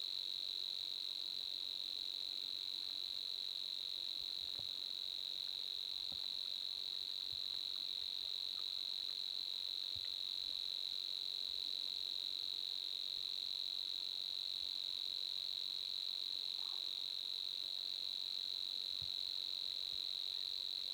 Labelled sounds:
Savi's Warbler (Locustella luscinioides)
- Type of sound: song